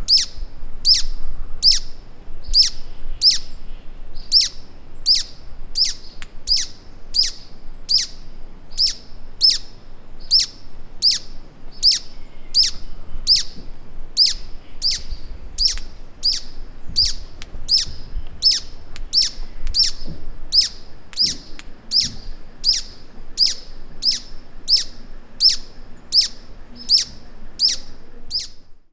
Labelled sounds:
Golden-crowned Flycatcher (Myiodynastes chrysocephalus)
- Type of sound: call